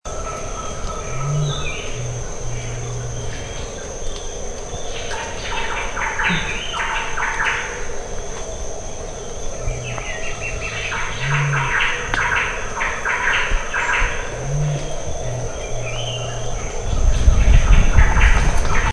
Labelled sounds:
Razor-billed Curassow (Mitu tuberosum)
- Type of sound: song
- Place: Tucuruí dam, right bank of the lake, Brazil
- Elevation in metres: 70
- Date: 2006-11-24 08:30